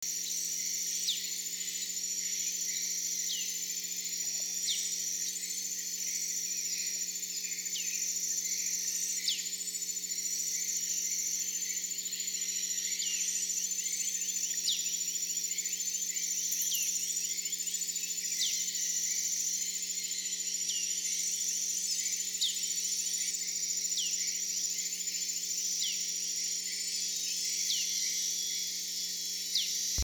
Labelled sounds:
Zimmer's Flatbill (Tolmomyias assimilis)
- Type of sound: call
- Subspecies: paraensis
- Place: Paragominas, Paragominas, Pará, Brazil
- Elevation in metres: 80
- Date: 2019-01-23 05:30
- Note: FCF 2606